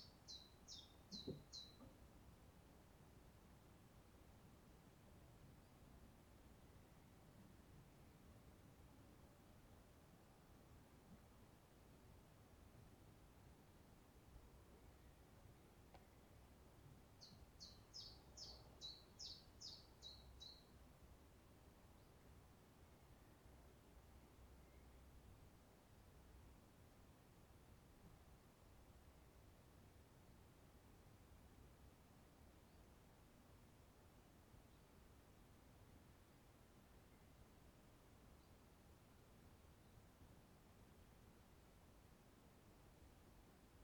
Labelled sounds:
Common Chiffchaff (Phylloscopus collybita)